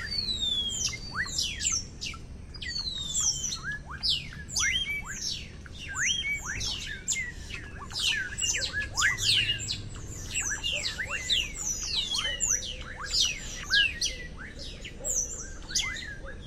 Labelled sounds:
Melodious Blackbird (Dives dives)